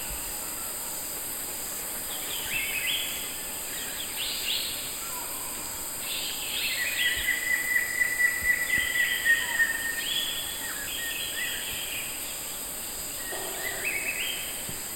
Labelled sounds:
Grey-headed Woodpecker (Picus canus)
- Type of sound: song
- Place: Mae Ping National Park (Thung Kik), Li District, Lamphun, Thailand
- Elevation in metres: 550
- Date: 2014-03-09 08:15
- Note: One in distance in tall, recently burned deciduous forest along Thung Kik Road